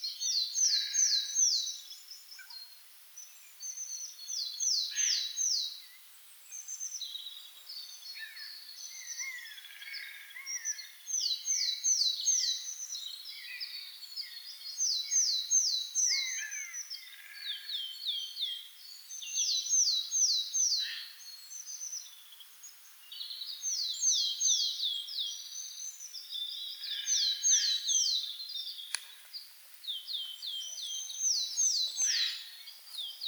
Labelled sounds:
Willow Tit (Poecile montanus)
- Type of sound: song